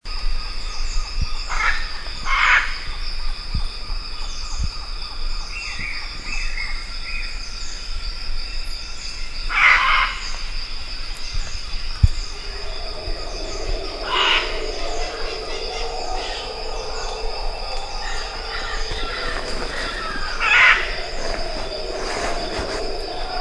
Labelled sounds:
Scarlet Macaw (Ara macao)
- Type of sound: call
- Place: Tucuruí dam, left margin of the lake, state of Pará, Brazil
- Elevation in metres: 70
- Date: 2006-11-16 07:30
- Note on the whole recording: secondary land forest